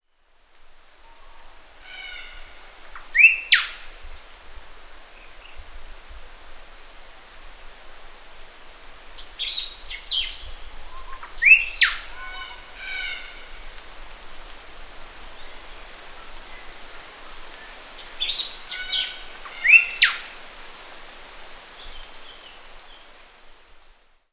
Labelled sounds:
Buff-sided Robin (Poecilodryas cerviniventris)
- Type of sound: song
- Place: Kakadu, West Arnhem Shire, Northern Territory, Australia
- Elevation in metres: 50
- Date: 2014-07-13 10:30